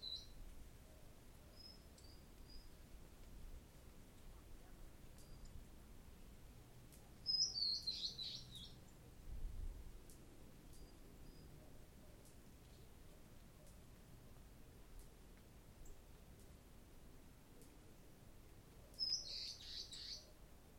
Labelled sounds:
Rufous-tailed Antbird (Drymophila genei)
- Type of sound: call, song
- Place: Pico da Caledônia, Nova Friburgo, RJ, Brazil
- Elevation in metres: 1820
- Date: 2016-06-26 09:30
- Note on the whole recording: Road to Caledonia